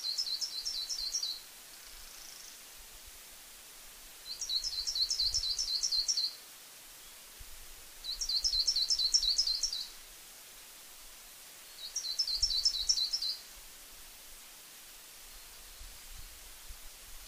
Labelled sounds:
Mistle Thrush (Turdus viscivorus)